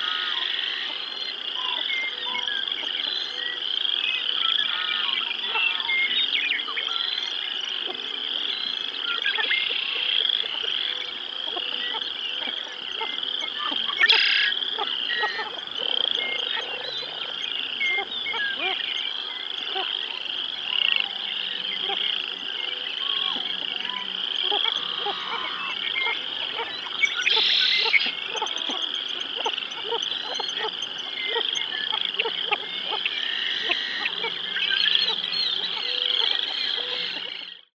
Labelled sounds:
Wilson's Phalarope (Phalaropus tricolor)